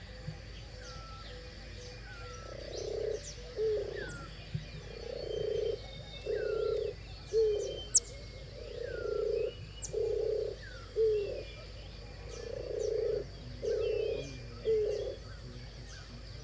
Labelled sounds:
Adamawa Turtle Dove (Streptopelia hypopyrrha)
- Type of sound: song
- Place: Jos Jarawa, Jos North, Plateau, Nigeria
- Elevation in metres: 1300
- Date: 2019-09-18 07:47